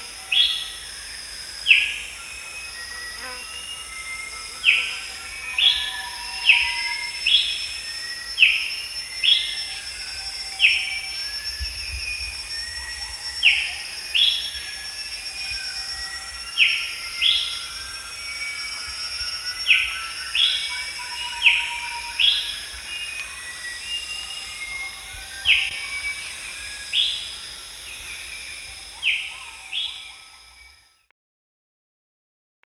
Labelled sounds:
Horsfield's Babbler (Malacocincla sepiaria)
- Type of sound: song